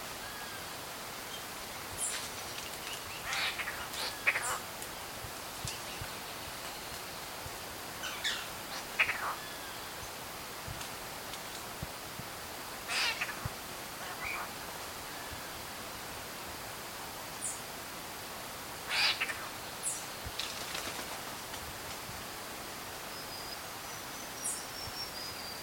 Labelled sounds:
Squirrel Cuckoo (Piaya cayana)
- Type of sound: call